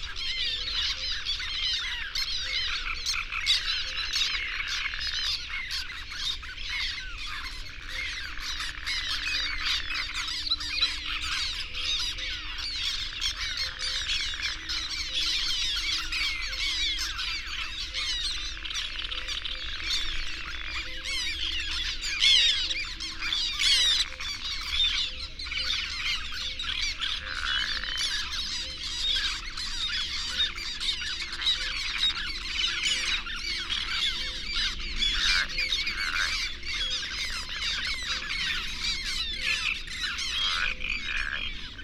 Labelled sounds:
Black Tern (Chlidonias niger)